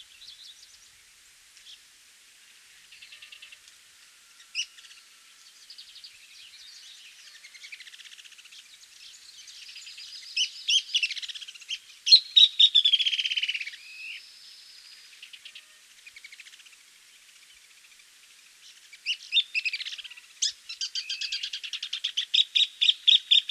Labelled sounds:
Creamy-crested Spinetail (Cranioleuca albicapilla)
- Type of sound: song